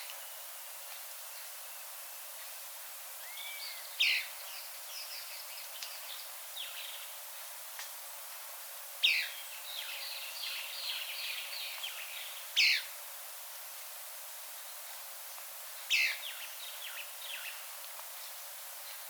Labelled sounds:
Belted Flycatcher (Xenotriccus callizonus)
- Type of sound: call